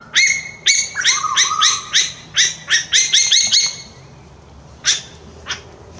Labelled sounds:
Pacific Koel (Eudynamys orientalis)
- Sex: male
- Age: adult
- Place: Hardie Close, MacArthur, Australian Capital Territory, Australia
- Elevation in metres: 650
- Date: 2020-10-29 16:23